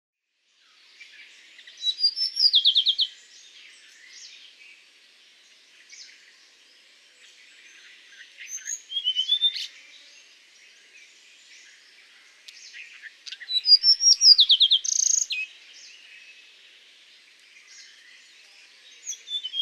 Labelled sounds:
Tickell's Blue Flycatcher (Cyornis tickelliae)
- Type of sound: song
- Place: Chinnar Wildlife Sanctuary--Chinnar, Tiruppur County, Tamil Nadu, India
- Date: 2017-04-16 10:45